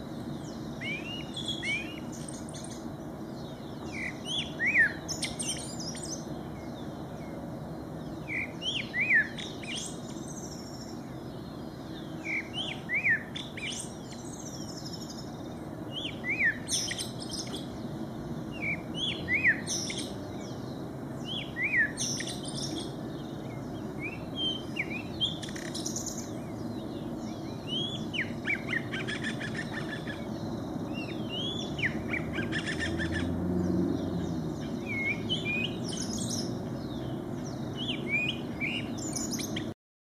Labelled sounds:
Great Thrush (Turdus fuscater)
- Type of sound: song